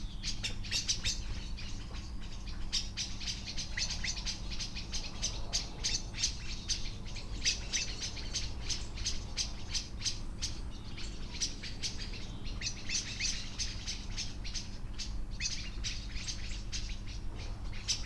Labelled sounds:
Common Blackbird (Turdus merula)